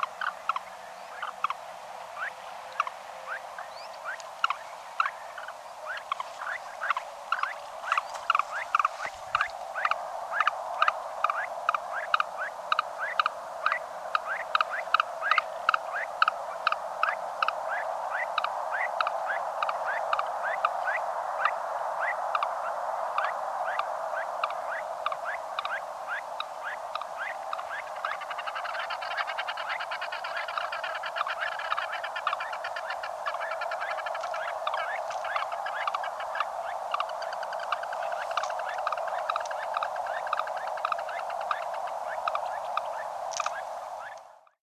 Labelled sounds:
Andean Goose (Chloephaga melanoptera)
- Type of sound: call